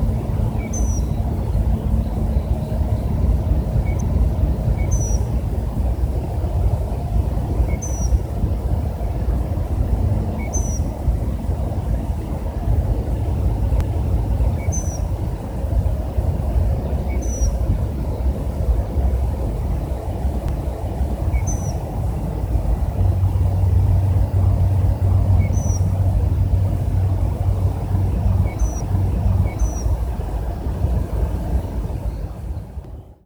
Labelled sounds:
Iberian Grey Shrike (Lanius meridionalis)
- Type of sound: song